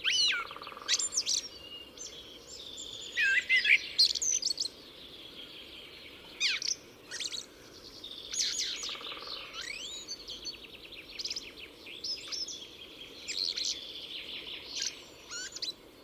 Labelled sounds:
Common Blackbird (Turdus merula)